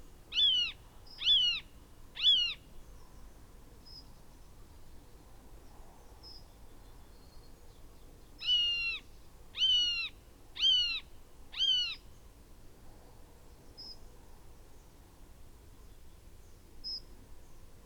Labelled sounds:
Common Buzzard (Buteo buteo)
- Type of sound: call